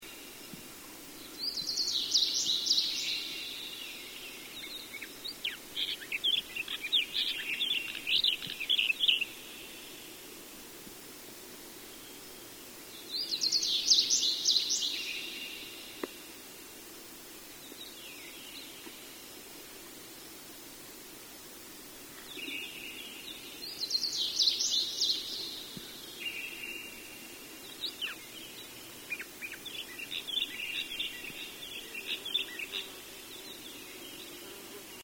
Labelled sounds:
Hooded Wheatear (Oenanthe monacha)
- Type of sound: song
- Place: Road to Yiti, close to Al Amrayt, Muscat, Oman
- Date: 2006-03-02
- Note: First, third and fourth song phrase are E.striolata